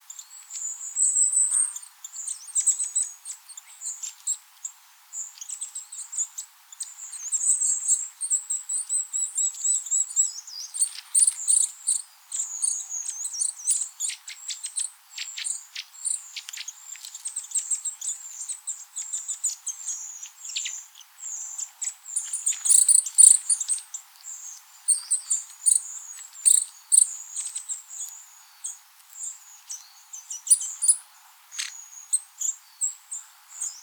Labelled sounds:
Eurasian Nuthatch (Sitta europaea)
- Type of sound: call, flight call
- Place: Augsburg, Siebentischwald, Schiessplatzheide, Germany
- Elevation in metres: 500
- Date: 2013-08-11 08:00
- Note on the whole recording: in mixed forest - 8 birds while feeding